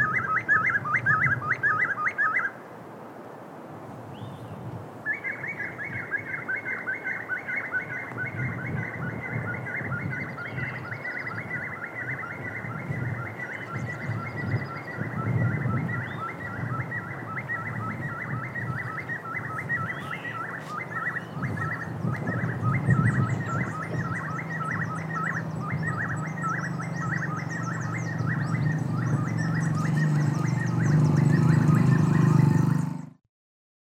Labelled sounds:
Stripe-faced Wood Quail (Odontophorus balliviani)